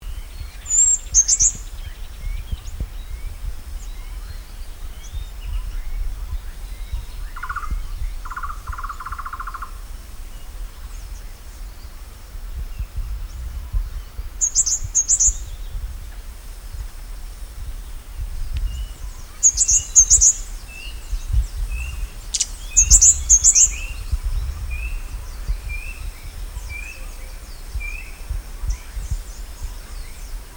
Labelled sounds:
Blood-breasted Flowerpecker (Dicaeum sanguinolentum)
- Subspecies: sanguinolentum
- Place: Gunung Halimun National Park, Java, Indonesia
- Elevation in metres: 1000
- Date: 1986-08-02 10:19